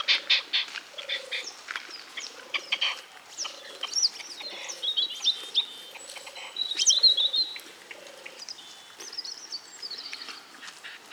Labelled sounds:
Red-legged Partridge (Alectoris rufa)
- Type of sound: song